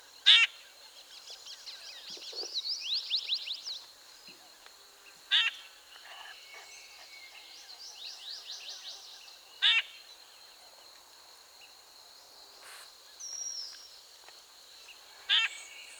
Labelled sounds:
Black-vented Oriole (Icterus wagleri)
- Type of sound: call
- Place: Guadalupe Hidalgo, Soledad Etla, Oaxaca, Mexico
- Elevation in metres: 1600
- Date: 2022-07-29 09:14